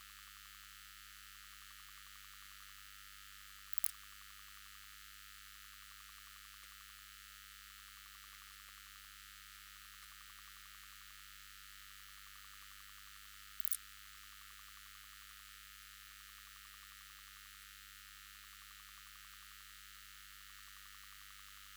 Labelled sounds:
Dodecanese Bright Bush-cricket (Poecilimon deplanatus)